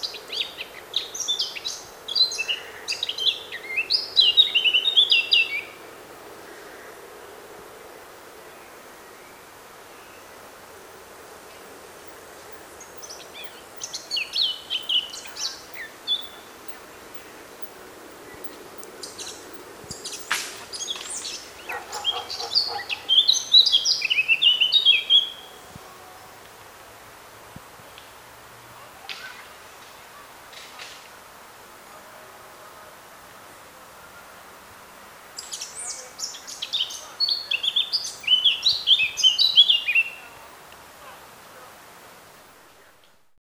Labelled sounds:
Eurasian Blackcap (Sylvia atricapilla)
- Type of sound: song